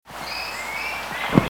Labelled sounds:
Drab-breasted Bamboo Tyrant (Hemitriccus diops)
- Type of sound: song?
- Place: Itatiaia NP, Tres Picos trail, RJ, Brazil
- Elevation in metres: 1100
- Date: 2006-07-26 8:00